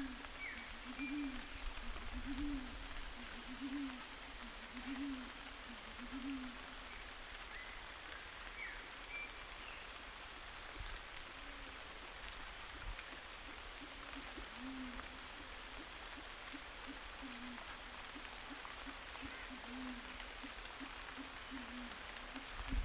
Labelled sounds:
Zoe's Imperial Pigeon (Ducula zoeae)
- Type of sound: song